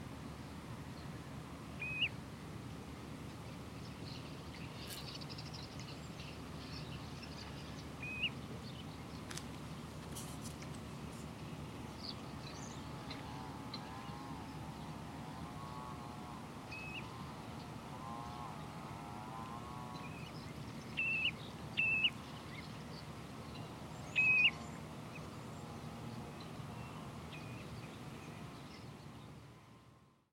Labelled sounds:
Common Ringed Plover (Charadrius hiaticula)
- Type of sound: call
- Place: La Faute-sur-Mer, Vendée, Pays de la Loire, France
- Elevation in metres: 0
- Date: 2020-09-16 11:30